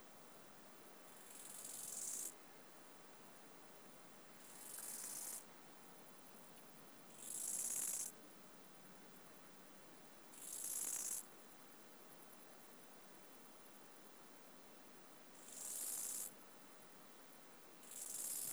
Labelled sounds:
Eisentraut's Bow-winged Grasshopper (Chorthippus eisentrauti)
- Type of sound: calling song